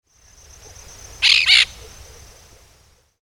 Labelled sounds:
Peach-fronted Parakeet (Eupsittula aurea)
- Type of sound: call
- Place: Queimados, Rio de Janeiro, Brazil
- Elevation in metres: 60
- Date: 2020-08-23 09:20